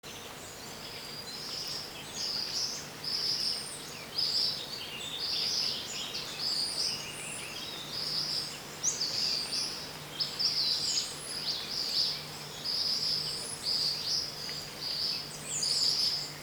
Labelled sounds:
Ashy Minivet (Pericrocotus divaricatus)
- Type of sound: flight call
- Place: Gornyy Khutor, Chernigovskiy rayon, Primorskiy kray, Russian Federation
- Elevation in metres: 180
- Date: 2015-05-17 09:00